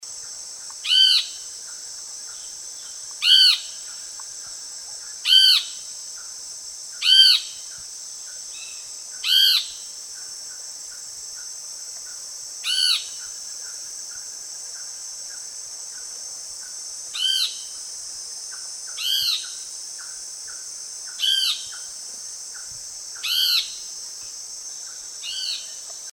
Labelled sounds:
Chestnut-backed Antbird (Poliocrania exsul)
- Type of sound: call
- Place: Sendero El Valle - Utria (first part), Colombia
- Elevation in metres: 30
- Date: 2014-03-06